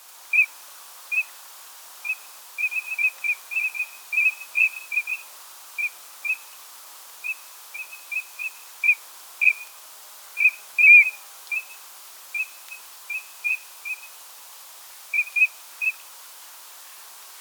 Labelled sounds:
Eurasian Teal (Anas crecca)
- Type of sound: call
- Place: Tenero, Locarno, Ticino, Switzerland
- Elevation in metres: 190
- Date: 2015-12-30 09:59